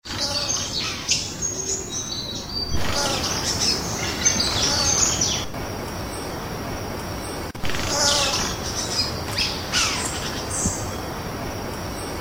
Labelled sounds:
Vogelkop Bowerbird (Amblyornis inornata)
- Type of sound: call
- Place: Arfak Mountain Trek, near Mokwan Village, Irian Jaya Barat, Papua, Indonesia
- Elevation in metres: 1800
- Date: 2012-10-30 15:00